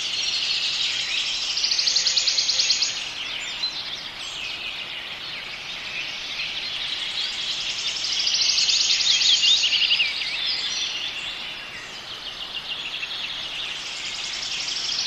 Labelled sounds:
Wood Warbler (Phylloscopus sibilatrix)